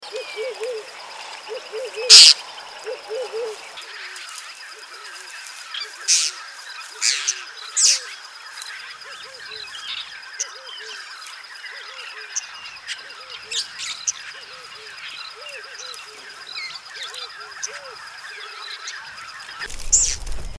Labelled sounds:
Yellow-billed Oxpecker (Buphagus africanus)
- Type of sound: call
- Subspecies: africanus
- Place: Tarangire National Park, Tanzania
- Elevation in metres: 1200
- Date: 2017-10-30 06:36
- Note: 3 cuts joined together